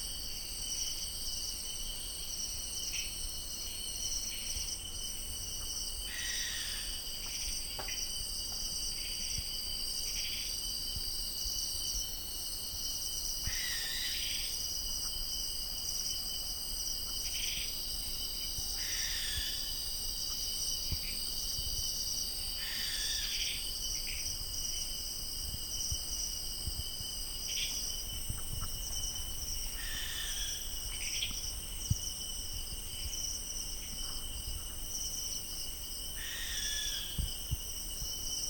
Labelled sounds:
Western Barn Owl (Tyto alba)
- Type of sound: call
- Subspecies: thomensis
- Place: Caué, São Tomé, Sao Tome
- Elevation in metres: 30
- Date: 2014-08-14 18:27
- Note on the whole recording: Considered by some as a seperate species: 'Sao Tomé Barn Owl' - endemic to Sao Tomé